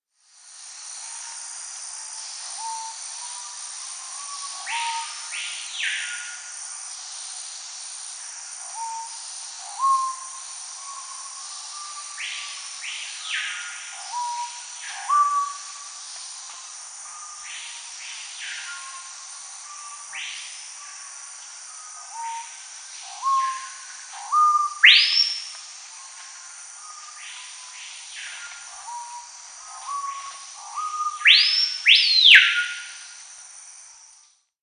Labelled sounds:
Screaming Piha (Lipaugus vociferans)
- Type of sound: song
- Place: Pantiacolla Lodge, Madre de Dios, Peru
- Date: 2009-07-28 15:00
- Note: ID certainty 100%. (Archiv. tape 546 side A track 22 seq. A)